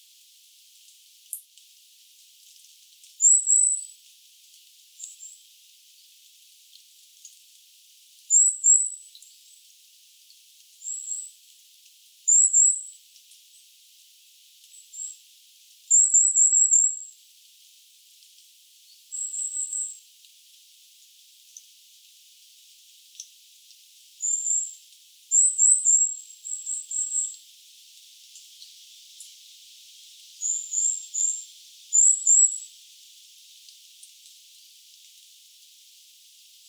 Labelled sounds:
Goldcrest (Regulus regulus)
- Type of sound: call